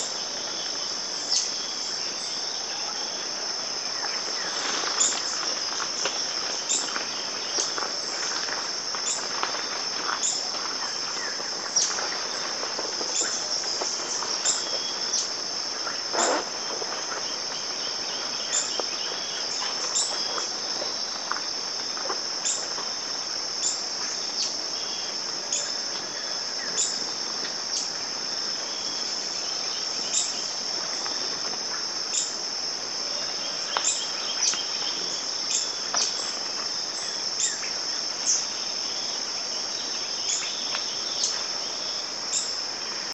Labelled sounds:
Napo Sabrewing (Campylopterus villaviscensio)
- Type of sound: song